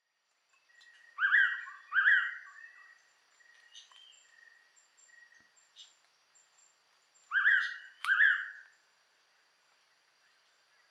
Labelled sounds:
Blue-winged Pitta (Pitta moluccensis)
- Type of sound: song
- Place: Tham Nong Pa Fa, Thakhek, Khammouane, Laos
- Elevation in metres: 200
- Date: 2021-07-10 08:30
- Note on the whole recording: Same as XC662501